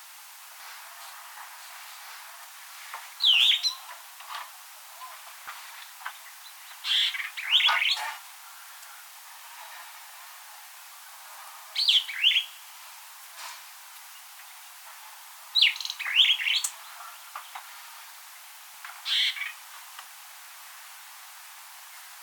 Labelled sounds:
Superb Starling (Lamprotornis superbus)
- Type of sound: song